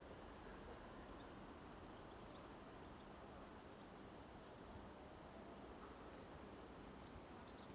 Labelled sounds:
European Goldfinch (Carduelis carduelis)
- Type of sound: flight call
- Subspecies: carduelis
- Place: Katowice Voivodeship (near Katowice), Katowice, Województwo Śląskie, Poland
- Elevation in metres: 280
- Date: 2023-12-06 11:05
- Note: flock flying above, cloudy, cold, 30cm snow cover